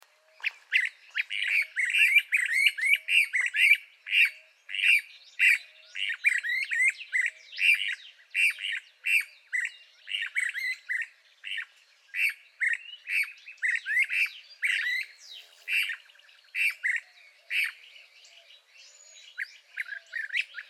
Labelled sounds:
Brown-crested Flycatcher (Myiarchus tyrannulus)
- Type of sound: call, duet, call duet
- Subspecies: magister
- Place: Arroyo Uvalama, Álamos, Sonora, Mexico
- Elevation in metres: 400
- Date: 2019-07-27 07:33